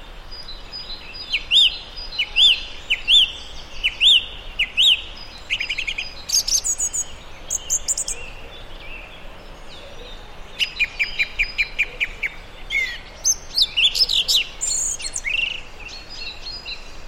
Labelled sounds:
Song Thrush (Turdus philomelos)
- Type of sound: song